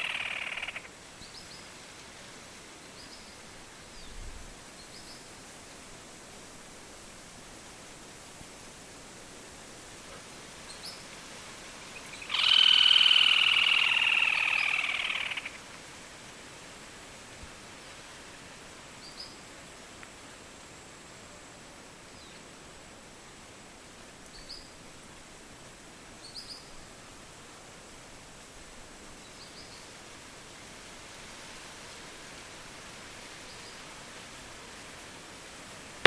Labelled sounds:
Ruddy Crake (Laterallus ruber)
- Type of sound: song